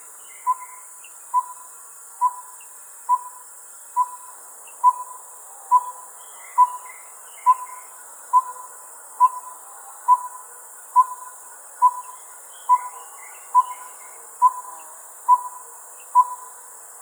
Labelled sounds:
Red-rumped Tinkerbird (Pogoniulus atroflavus)
- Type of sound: song